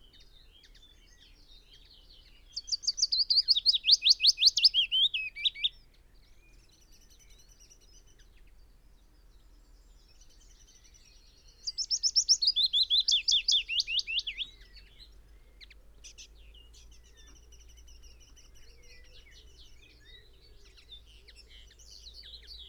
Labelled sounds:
Willow Warbler (Phylloscopus trochilus)
- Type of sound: song